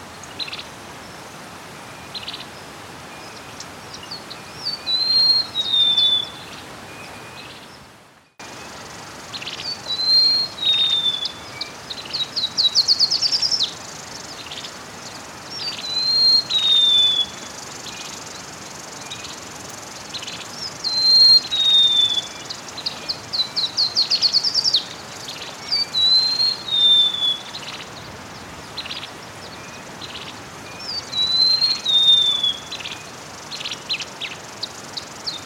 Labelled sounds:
Buff-breasted Mountain Tanager (Dubusia taeniata)
- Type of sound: song